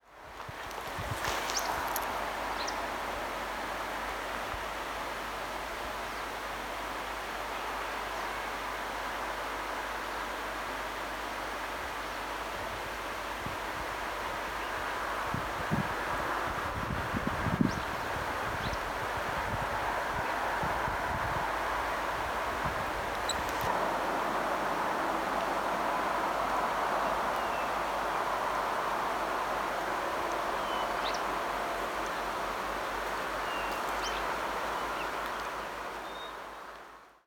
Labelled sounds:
Hammond's Flycatcher (Empidonax hammondii)
- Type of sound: song
- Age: adult
- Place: Lion Gulch Tr, Larimer Cty, Colorado, United States
- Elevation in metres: 2200
- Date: 2020-06-02 10:35
- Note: natural vocalization from Ponderosa Pine hillside